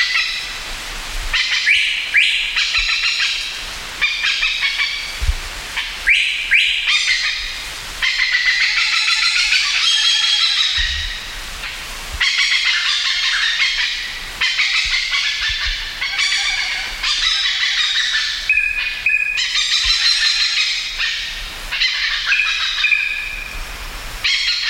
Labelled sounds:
Oriental Pied Hornbill (Anthracoceros albirostris)
- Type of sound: call